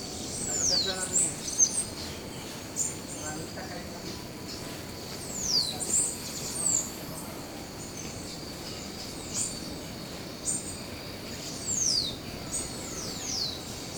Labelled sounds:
Bananaquit (Coereba flaveola)
- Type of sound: song